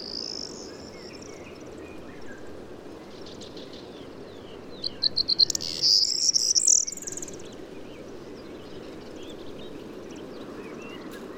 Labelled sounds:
Corn Bunting (Emberiza calandra)
- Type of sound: song